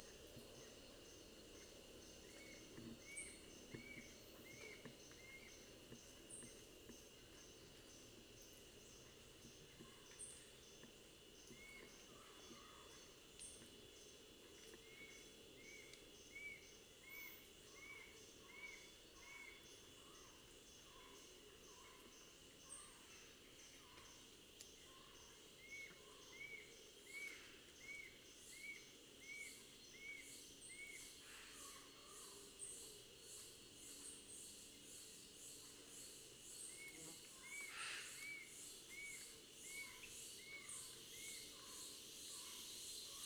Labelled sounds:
Sclater's Antwren (Myrmotherula sclateri)
- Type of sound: song
- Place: Guayaramerin, Vaca Diez, Beni Department, Bolivia
- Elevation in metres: 130
- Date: 2023-09-05 08:09